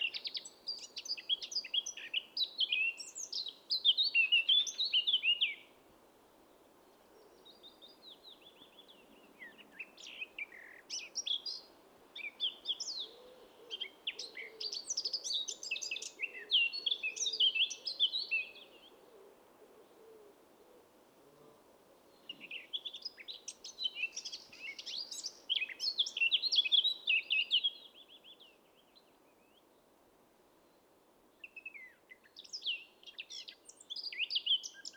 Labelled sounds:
Eurasian Blackcap (Sylvia atricapilla)
- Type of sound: song